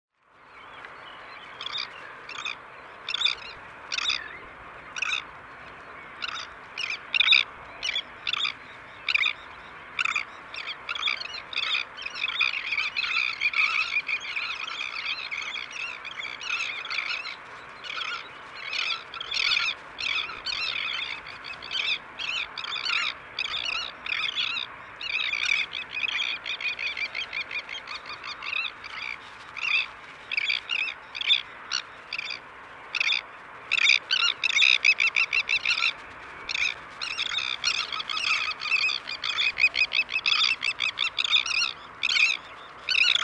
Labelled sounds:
Elegant Tern (Thalasseus elegans)
- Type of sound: flight call
- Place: J Street Marina, Chula Vista, San Diego Co, California, United States
- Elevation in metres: 0
- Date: 2019-07-03 06:32